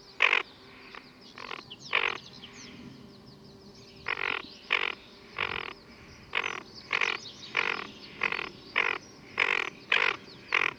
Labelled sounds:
Tufted Duck (Aythya fuligula)